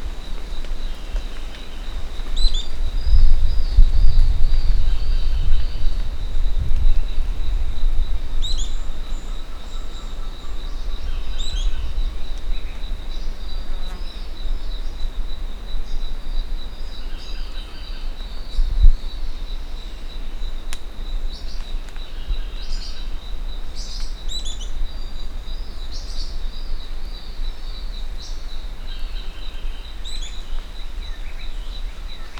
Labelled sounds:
Scaled Antbird (Drymophila squamata)
- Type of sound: call